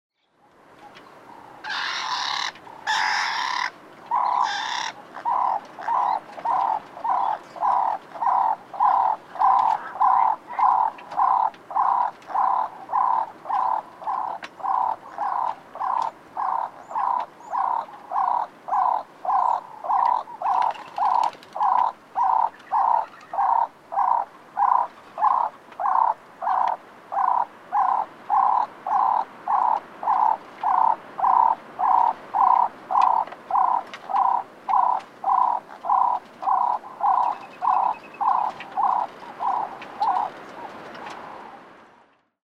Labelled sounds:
Ring-necked Dove (Streptopelia capicola)
- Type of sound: song
- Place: Hohenstein Lodge, Namibia
- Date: 2016-11-09 17:00
- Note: Song during display, with male running behind female, with breast blown-up